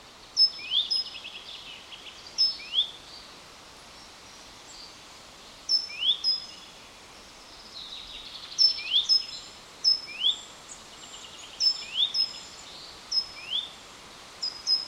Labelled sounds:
Great Tit (Parus major)
- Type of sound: song